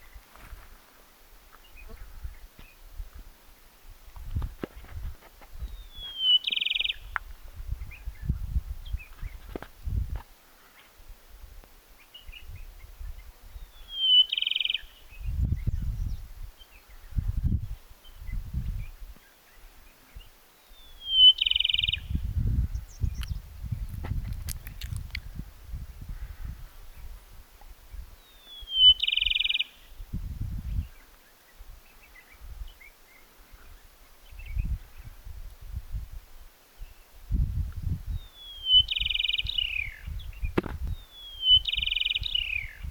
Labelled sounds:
African Rock Pipit (Anthus crenatus)
- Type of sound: song